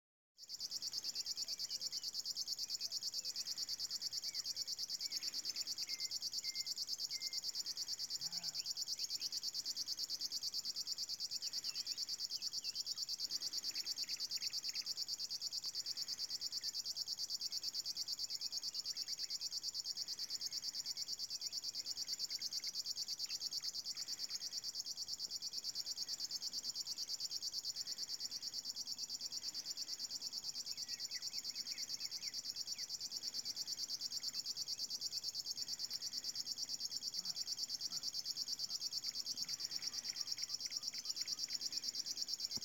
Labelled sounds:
River Warbler (Locustella fluviatilis)
- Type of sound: song
- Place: Landkreis Uckermark (near Uckerfelde), Brandenburg, Germany
- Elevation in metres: 60
- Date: 2019-05-28 21:30